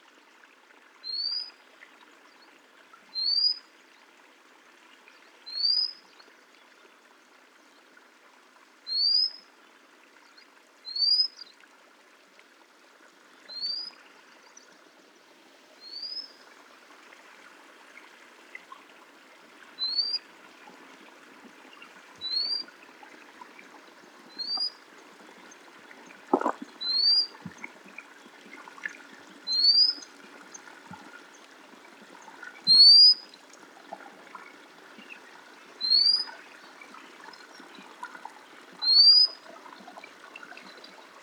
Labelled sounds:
White-capped Redstart (Phoenicurus leucocephalus)
- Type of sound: call
- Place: Near Balangshan Pass, Sichuan, China
- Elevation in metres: 3700
- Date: 2012-06-08 11:30
- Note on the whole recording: Narrow rocky roadside stream in grazed pasture. Normalised and NR